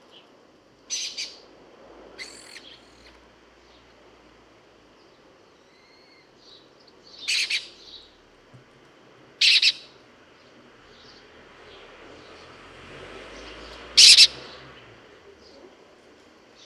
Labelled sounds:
Lesser Kestrel (Falco naumanni)
- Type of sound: call
- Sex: male
- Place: Saint-Pons-de-Mauchiens, Hérault, Occitanie, France
- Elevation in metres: 90
- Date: 2017-07-02 09:00